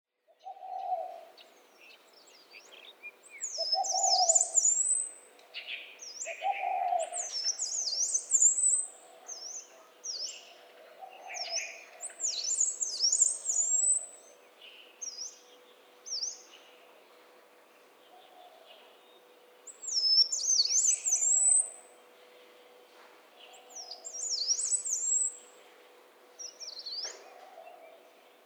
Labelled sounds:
Yellow-browed Warbler (Phylloscopus inornatus)
- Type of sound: call, song
- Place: Tianlin Community, Shanghai, China
- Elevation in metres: 10
- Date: 2022-04-29 06:00